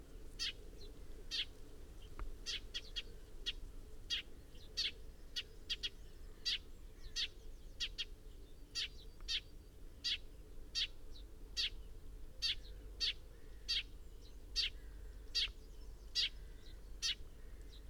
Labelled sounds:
Eurasian Tree Sparrow (Passer montanus)
- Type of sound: call
- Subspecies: montanus
- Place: Ryedale District (near Helperthorpe), North Yorkshire, England, United Kingdom
- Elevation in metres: 80
- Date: 2018-07-17 05:45